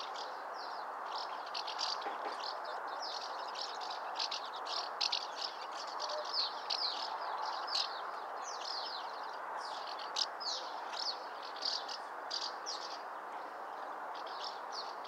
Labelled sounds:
Common House Martin (Delichon urbicum)
- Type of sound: flight call